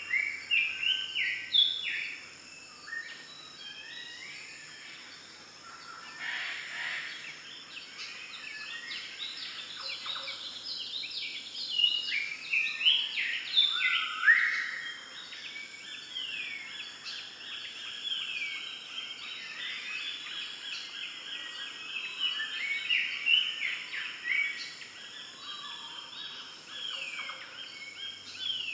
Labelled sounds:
Grey Whistler (Pachycephala simplex)
- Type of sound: song